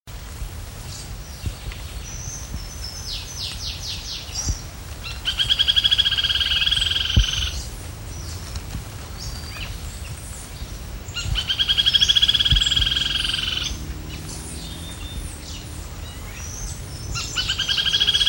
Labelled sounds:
Cinereous-breasted Spinetail (Synallaxis hypospodia)
- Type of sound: song
- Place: PMB forest, SW of Itubera, Bahia, Brazil
- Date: 2001-07-18 7:55